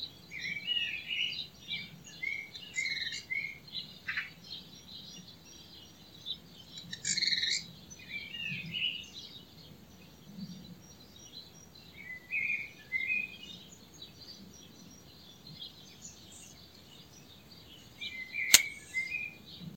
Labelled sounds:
Black Redstart (Phoenicurus ochruros)
- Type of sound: alarm call